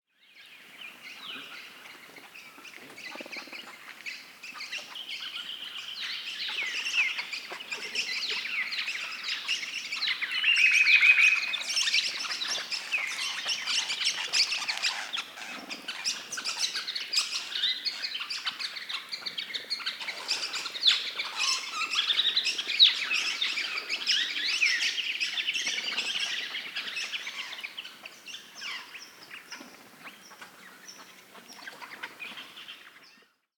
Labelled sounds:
White-plumed Honeyeater (Ptilotula penicillata)
- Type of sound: call
- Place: The Pilliga, New South Wales, Australia
- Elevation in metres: 320
- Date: 2020-06-28 08:00
- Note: Calls and bill snapping from at least two birds chasing another